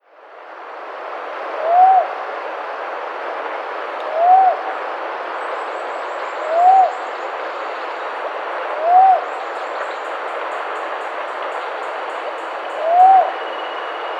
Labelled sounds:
Sultan's Cuckoo-Dove (Macropygia doreya)
- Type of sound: song
- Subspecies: albicapilla
- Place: Gunung Ambang, Sulawesi, Indonesia
- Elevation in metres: 1300
- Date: 2023-07-28 16:56